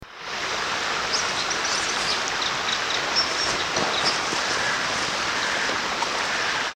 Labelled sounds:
White-throated Dipper (Cinclus cinclus)
- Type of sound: song
- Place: Great Britain (near Juniper), Northumberland, England, United Kingdom
- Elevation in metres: 150
- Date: 2021-11-21 12:30
- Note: Two E272 omni mics, Zoom H5 into Nikon D610, Some light noise reduction to reduce the river sound (Audition - extracted from video file). Normalized to - 6dB. Bird on boulder in middle of stream - typical nervous bobbing behavior. I have noted a dipper singing in similar location several times over the last few weeks. Bright cold day, light winds from the North